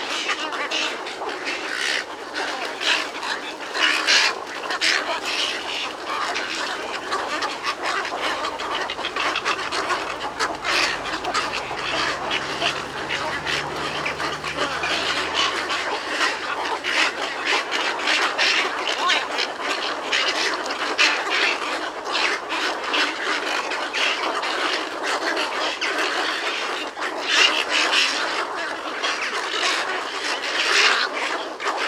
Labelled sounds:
Western Cattle Egret (Bubulcus ibis)